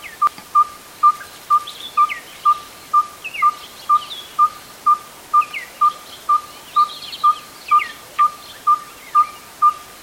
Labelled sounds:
Red-fronted Tinkerbird (Pogoniulus pusillus)